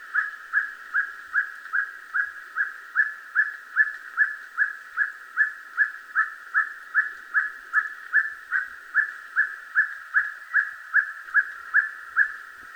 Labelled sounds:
Emerald Toucanet (Aulacorhynchus prasinus)
- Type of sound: song